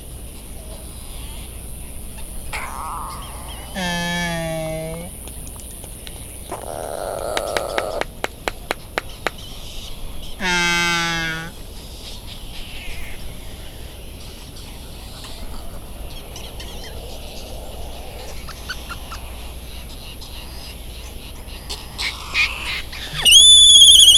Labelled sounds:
Bonin Petrel (Pterodroma hypoleuca)